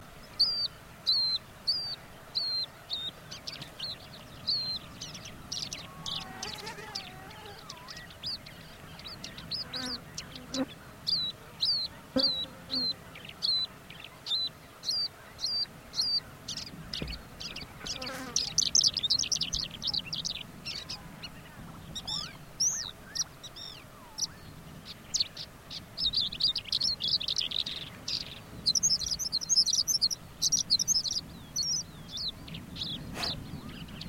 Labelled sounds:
Asian Short-toed Lark (Alaudala cheleensis)
- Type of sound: song
- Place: Bayankhongor, Mongolia
- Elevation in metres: 1200
- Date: 2017-05-25 09:00